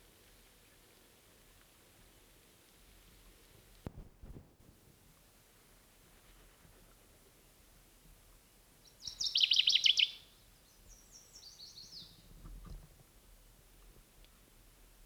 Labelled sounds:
Northern Waterthrush (Parkesia noveboracensis)
- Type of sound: song